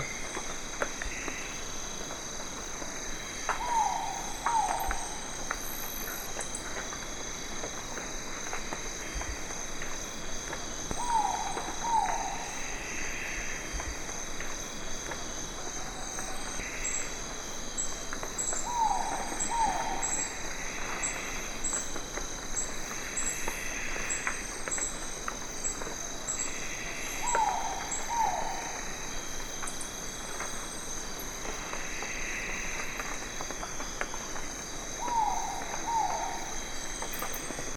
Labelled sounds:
Papuan Boobook (Ninox theomacha)
- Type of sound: song